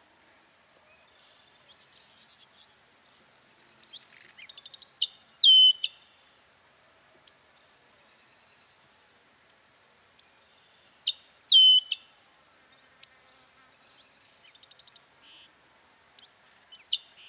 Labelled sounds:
Rufous-winged Sparrow (Peucaea carpalis)
- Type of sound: song